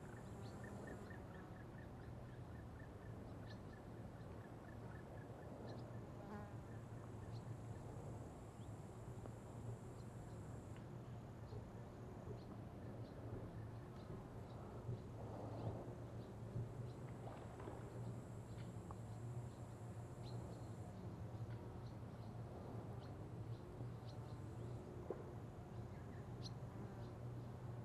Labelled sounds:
Black Woodpecker (Dryocopus martius)
- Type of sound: call
- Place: Stil's'ko, Mykolaivs'kyi district, Lviv Oblast, Ukraine
- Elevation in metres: 320
- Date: 2023-08-17 19:00